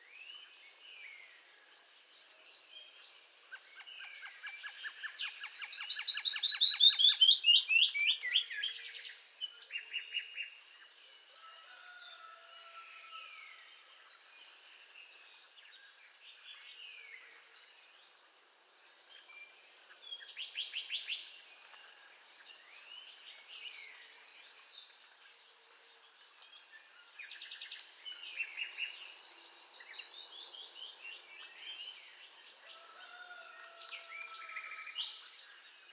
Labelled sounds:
Canyon Wren (Catherpes mexicanus)
- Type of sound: song